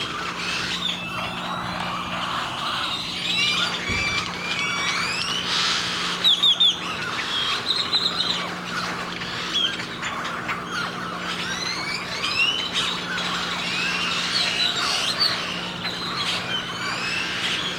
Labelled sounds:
Great-tailed Grackle (Quiscalus mexicanus)
- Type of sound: song